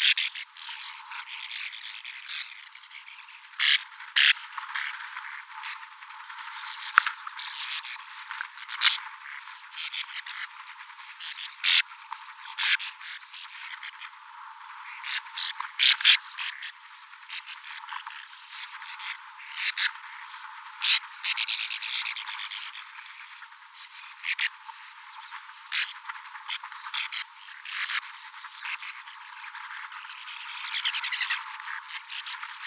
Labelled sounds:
Pale Martin (Riparia diluta)